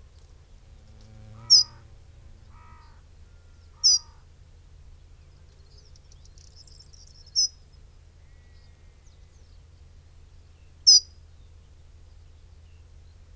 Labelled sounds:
Dunnock (Prunella modularis)
- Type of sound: call